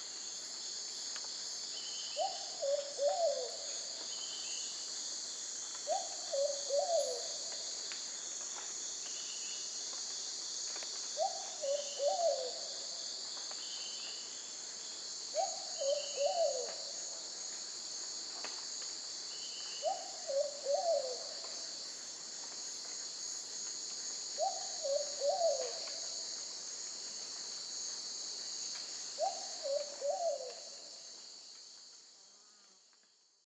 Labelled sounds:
Plumbeous Pigeon (Patagioenas plumbea)
- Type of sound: song